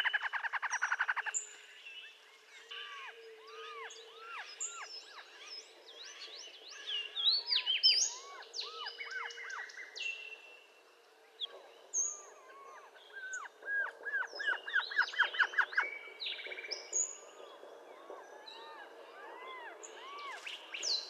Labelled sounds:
Pacific-slope Flycatcher (Empidonax difficilis)
- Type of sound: call